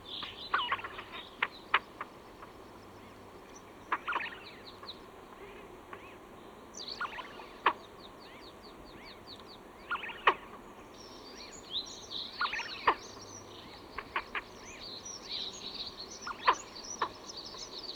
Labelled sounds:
Tufted Duck (Aythya fuligula)
- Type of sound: song
- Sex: male
- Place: Arrondissement de Thonon-les-Bains (near Vacheresse), Haute-Savoie, Auvergne-Rhône-Alpes, France
- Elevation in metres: 1700
- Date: 2022-06-06 07:00